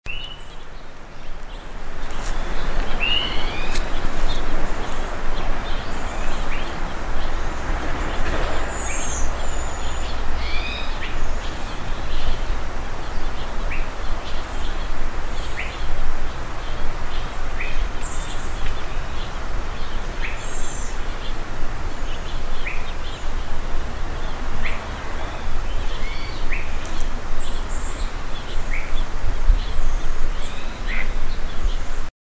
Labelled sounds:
Swainson's Thrush (Catharus ustulatus)
- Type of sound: call
- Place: Swan Lake, Victoria, Vancouver Island, BC, Canada
- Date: 2012-08-26 08:37